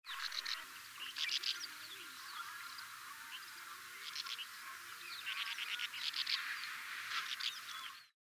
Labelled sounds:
Pale Martin (Riparia diluta)
- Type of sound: call
- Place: Jaitpur Chambal, Dhaulpur, Madhya Pradesh, India
- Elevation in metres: 120
- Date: 2019-02-18 09:45
- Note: Calls of a small group in flight above the river. Identification primarily based on voice